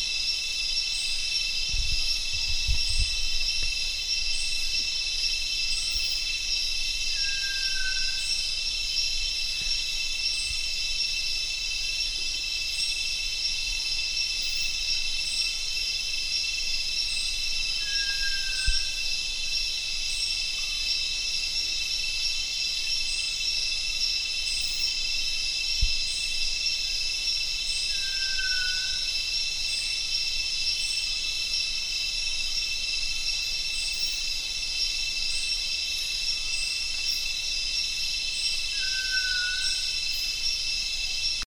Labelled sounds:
Blyth's Frogmouth (Batrachostomus affinis)
- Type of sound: call